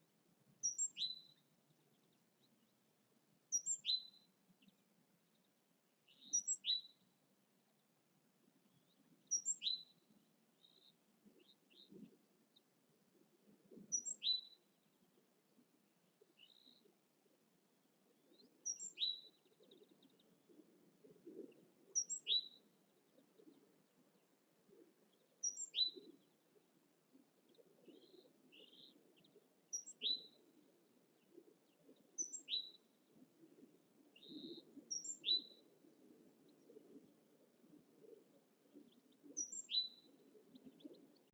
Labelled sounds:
Great Tit (Parus major)
- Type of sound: song